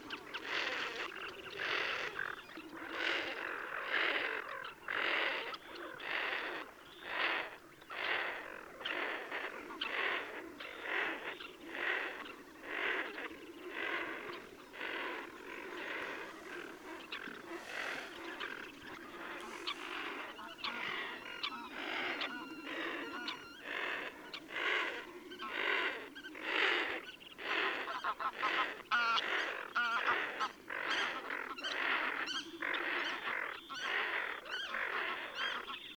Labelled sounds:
Eurasian Wigeon (Mareca penelope)
- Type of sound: call